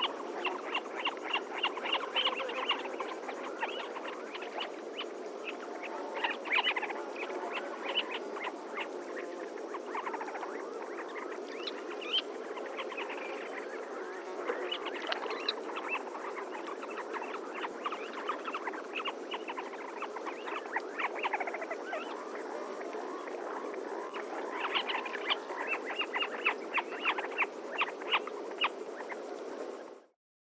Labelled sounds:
Semipalmated Plover (Charadrius semipalmatus)
- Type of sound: call